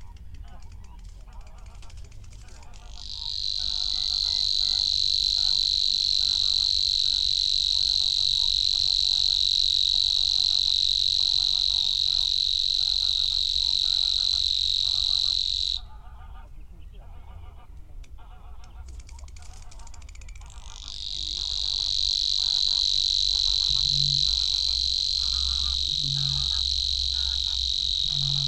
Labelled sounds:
Savi's Warbler (Locustella luscinioides)
- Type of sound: song